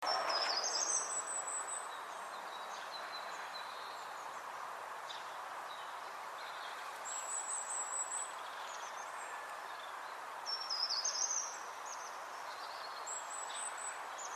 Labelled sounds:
Short-toed Treecreeper (Certhia brachydactyla)
- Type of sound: song
- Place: Área urbana de Santo Tirso, Porto, Portugal
- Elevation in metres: 70
- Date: 2019-02-12 09:47